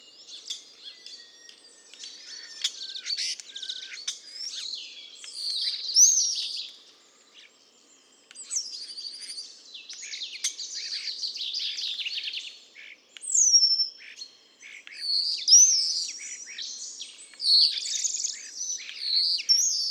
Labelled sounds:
Common Starling (Sturnus vulgaris)
- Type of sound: alarm call, call, song
- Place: Ville-d'Avray, Hauts-de-Seine, Île-de-France, France
- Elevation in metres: 150
- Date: 2020-03-18 07:00